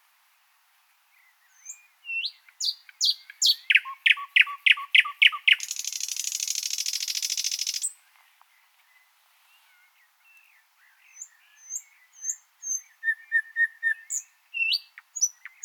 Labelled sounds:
Thrush Nightingale (Luscinia luscinia)
- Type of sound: song